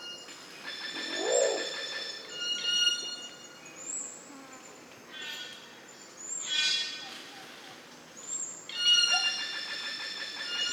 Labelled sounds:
Spangled Drongo (Dicrurus bracteatus)